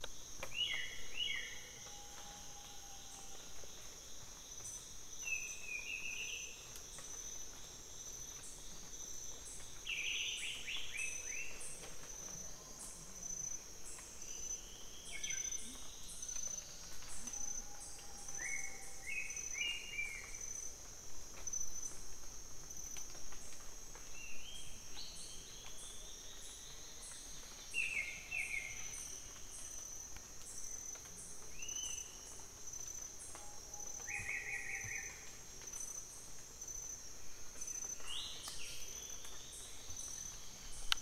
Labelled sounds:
Lawrence's Thrush (Turdus lawrencii)
- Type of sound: song
- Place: Sinchichicta 1, Orellana, Ecuador
- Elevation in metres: 220
- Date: 2014-08-02 07:00